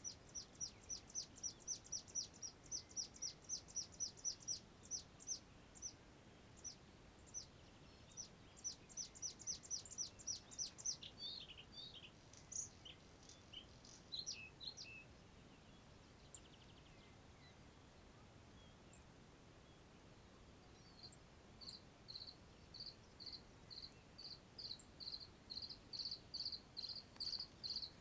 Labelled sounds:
Bluethroat (Luscinia svecica)
- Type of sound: song